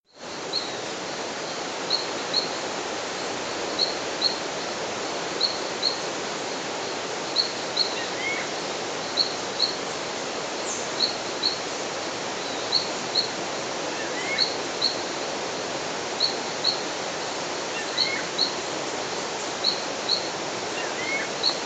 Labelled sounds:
Ruddy Foliage-gleaner (Clibanornis rubiginosus)
- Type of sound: call
- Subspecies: cinnamomeigula
- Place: Santa María, Boyacá, Colombia
- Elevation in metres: 800
- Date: 2016-04-21 17:30